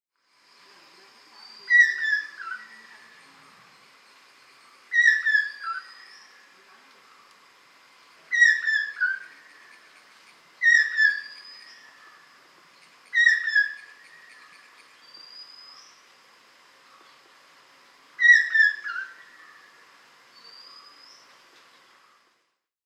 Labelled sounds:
Stork-billed Kingfisher (Pelargopsis capensis)